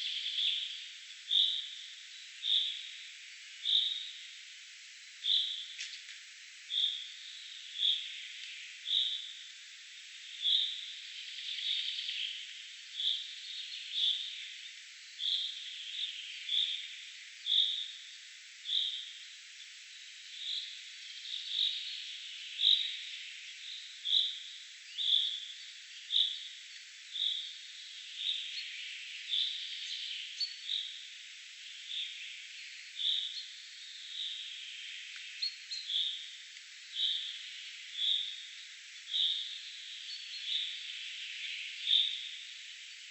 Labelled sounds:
Common Chaffinch (Fringilla coelebs)